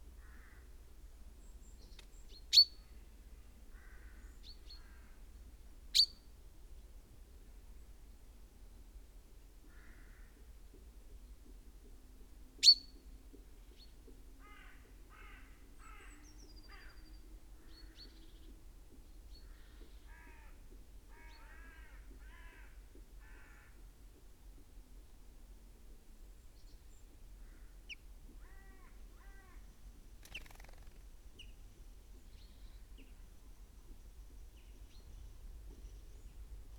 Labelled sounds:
Common Chaffinch (Fringilla coelebs)
- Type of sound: call
- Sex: male
- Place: Ryedale District (near West Lutton), North Yorkshire, England, United Kingdom
- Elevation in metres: 100
- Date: 2016-01-01 08:49
- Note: Chaffinch calls ... not filtered ... parabolic ... background noise